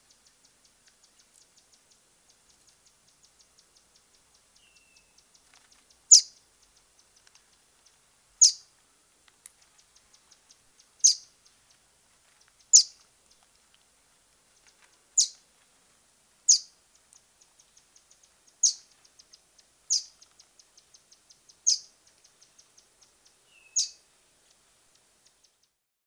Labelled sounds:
Verdin (Auriparus flaviceps)
- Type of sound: call